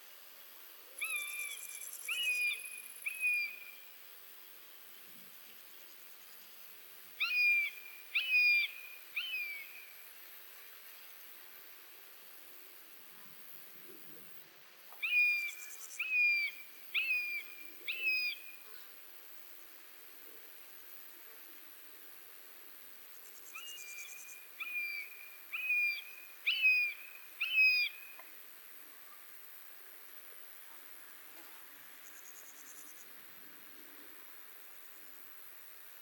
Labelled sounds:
Common Buzzard (Buteo buteo)
- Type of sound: flight call
- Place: Brunehaut, Hainaut, Wallonie, Belgium
- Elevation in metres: 30
- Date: 2021-08-03 14:40
- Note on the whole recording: Cries of a high flying bird